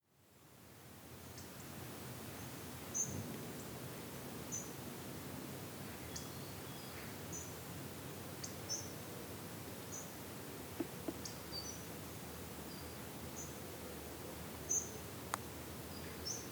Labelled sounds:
Hawfinch (Coccothraustes coccothraustes)
- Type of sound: call, song
- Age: adult
- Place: Naturpark Stromberg-Heuchelberg, Baden-Württemberg, Germany
- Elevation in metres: 400
- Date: 2020-03-31 17:06
- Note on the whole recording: Unattended recording from frequently used forest track in mixed forest. High-pass filter 75 Hz 48 dB, Volume +10 dB. Equipment: Sony PCM-D100. Extract of XC585603. Not exact location